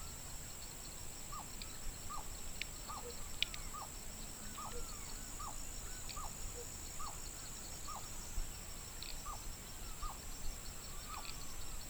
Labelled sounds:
Stripe-backed Bittern (Ixobrychus involucris)
- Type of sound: song